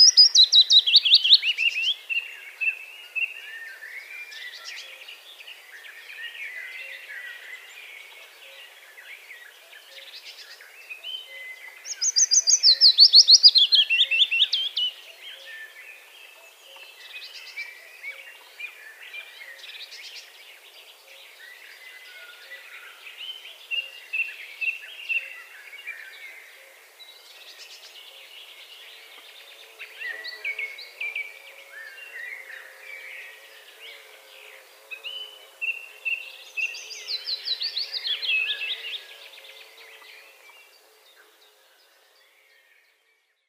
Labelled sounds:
Willow Warbler (Phylloscopus trochilus)
- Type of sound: song